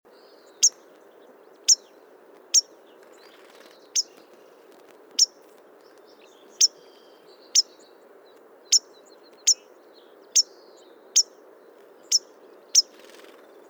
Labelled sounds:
White-crowned Sparrow (Zonotrichia leucophrys)
- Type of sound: alarm call
- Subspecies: oriantha
- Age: adult
- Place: Perazzo Meadows, Sierra County, California, United States
- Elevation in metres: 2000
- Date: 2020-07-14 07:30
- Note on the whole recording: with narration, adult with juvs nearby